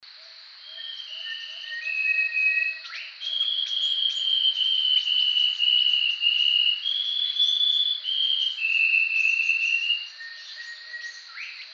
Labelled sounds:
Black Shama (Copsychus cebuensis)
- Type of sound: song
- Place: Nug-As Forest, Alcoy, Cebu, Central Visayas, Philippines
- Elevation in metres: 750
- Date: 2020-03-04 07:11